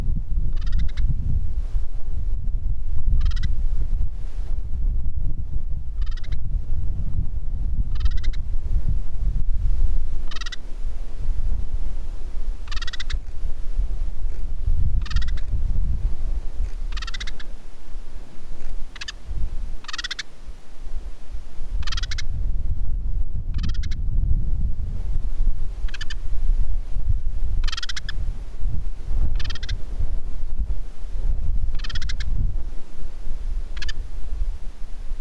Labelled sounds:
Desert Sparrow (Passer simplex)
- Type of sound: call
- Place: Hassilabied, Errachidia Province, Drâa-Tafilalet, Morocco
- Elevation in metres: 750
- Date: 2022-04-15 18:00